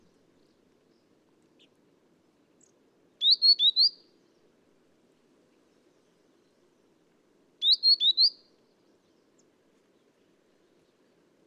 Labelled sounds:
Grey-headed Canary-flycatcher (Culicicapa ceylonensis)
- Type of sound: song
- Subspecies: calochrysea
- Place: Hongbao Xiang (near Panzhihua), Sichuan, China
- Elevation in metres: 2100
- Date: 2001-05-29 11:30